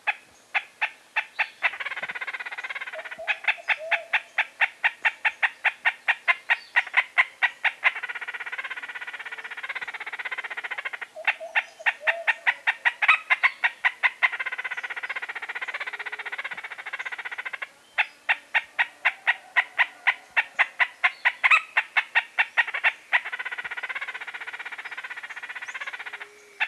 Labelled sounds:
Henna-capped Foliage-gleaner (Clibanornis rectirostris)